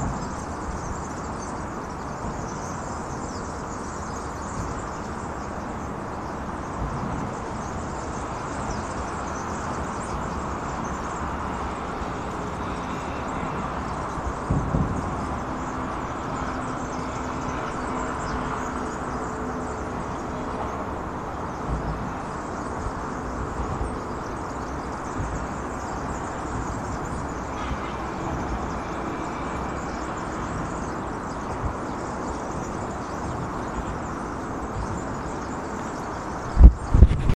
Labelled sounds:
European Serin (Serinus serinus)
- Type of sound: song